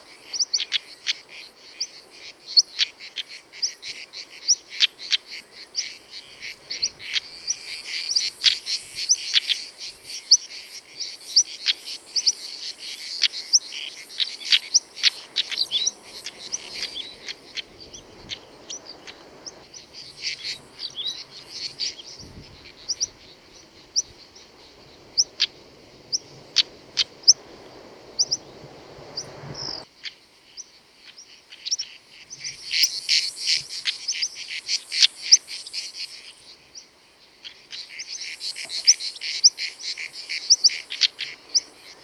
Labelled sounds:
European Stonechat (Saxicola rubicola)
- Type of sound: alarm call, call
- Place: Guzargues, Hérault, Occitanie, France
- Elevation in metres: 160
- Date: 2017-07-01 18:00